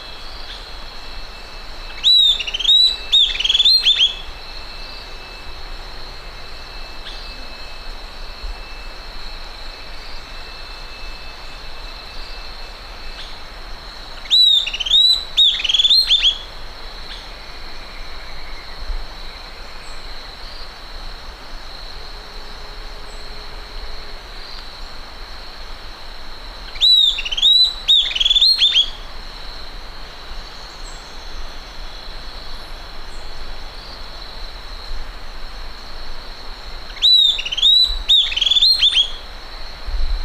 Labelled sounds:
Southern Antpipit (Corythopis delalandi)
- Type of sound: song